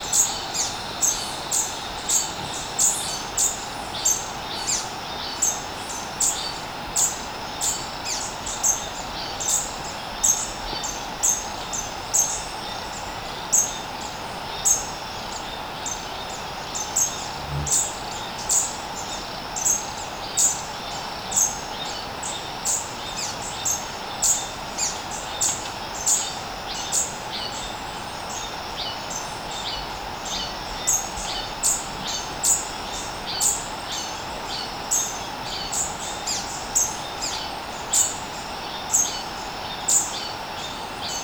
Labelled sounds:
Violet Sabrewing (Campylopterus hemileucurus)
- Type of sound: song
- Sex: male
- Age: adult
- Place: Tapantí National Park, Costa Rica
- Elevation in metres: 1300
- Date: 2020-05-23 09:30